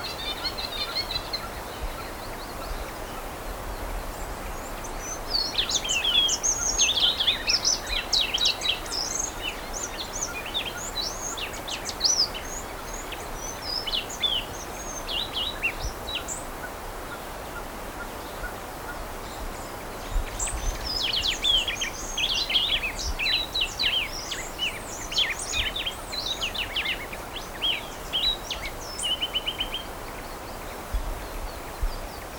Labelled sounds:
Pale-naped Brushfinch (Atlapetes pallidinucha)
- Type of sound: song